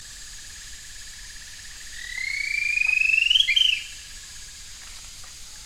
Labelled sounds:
White-crested Spadebill (Platyrinchus platyrhynchos)
- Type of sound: song
- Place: Rio Cristalino Jungle Lodge, Mato Grosso, Brazil
- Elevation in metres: 200
- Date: 2005-07-21 10:00